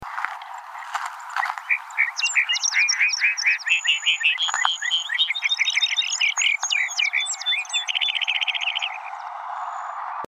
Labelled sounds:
Lark Bunting (Calamospiza melanocorys)
- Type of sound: song
- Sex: male
- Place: Cheyenne, Laramie, Wyoming, United States
- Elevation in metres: 1800
- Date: 2013-05-05 09:30